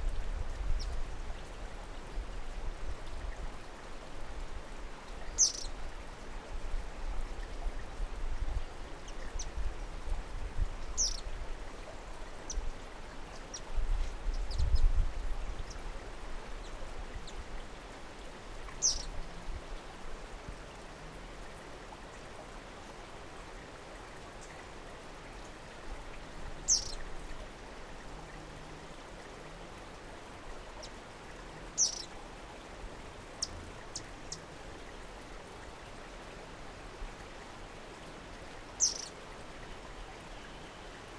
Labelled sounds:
Cinnamon Flycatcher (Pyrrhomyias cinnamomeus)
- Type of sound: duet